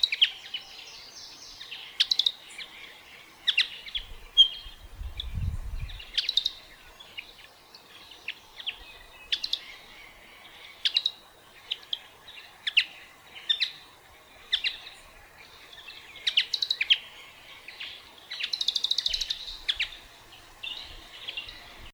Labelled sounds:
Grey Silky-flycatcher (Ptiliogonys cinereus)
- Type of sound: flight call